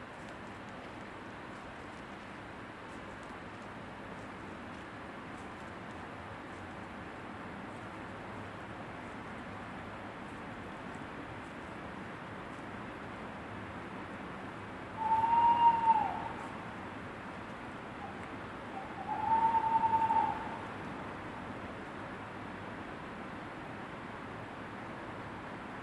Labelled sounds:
Tawny Owl (Strix aluco)